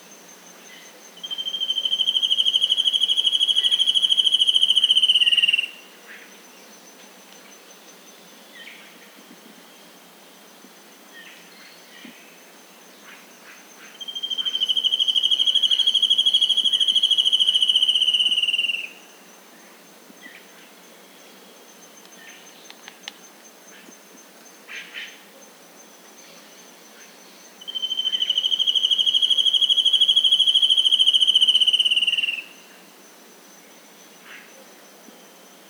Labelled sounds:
Spot-backed Antshrike (Hypoedaleus guttatus)
- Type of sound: song